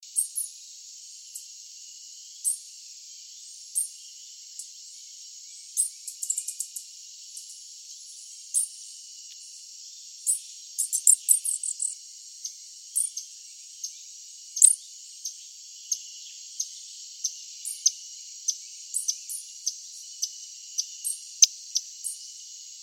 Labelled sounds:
Opal-crowned Tanager (Tangara callophrys)
- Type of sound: call
- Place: ACTS, Loreto, Peru
- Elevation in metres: 110
- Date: 2015-05-23 07:30